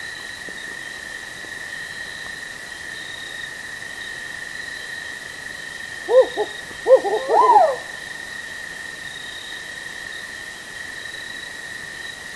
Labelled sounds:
African Wood Owl (Strix woodfordii)